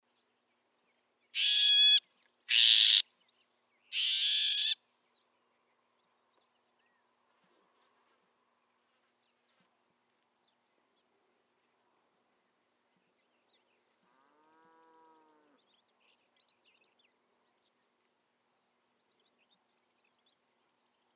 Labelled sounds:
Loggerhead Shrike (Lanius ludovicianus)
- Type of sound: call, song
- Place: Nighthawk Road Marsh, San Simon Valley, Hidalgo County, New Mexico, United States
- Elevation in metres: 1200
- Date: 2015-06-17 06:24